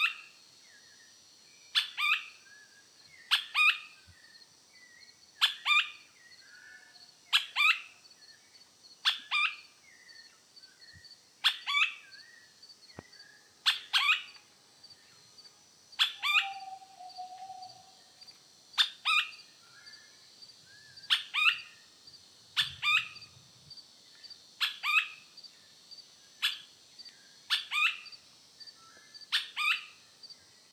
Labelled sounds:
White-eyed Foliage-gleaner (Automolus leucophthalmus)
- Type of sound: call